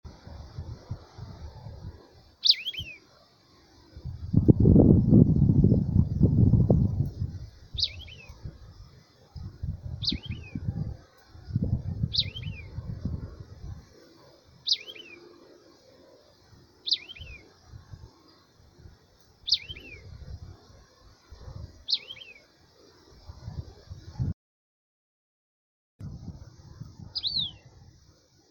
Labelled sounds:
Cuban Vireo (Vireo gundlachii)
- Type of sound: song
- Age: adult
- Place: Canteras Margarita, Cotorro, Cuba
- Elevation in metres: 120
- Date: 2021-02-02 14:18